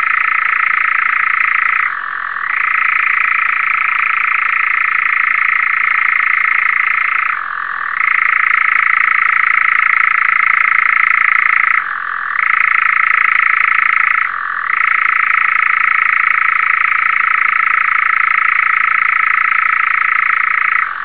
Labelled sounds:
European Nightjar (Caprimulgus europaeus)
- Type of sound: song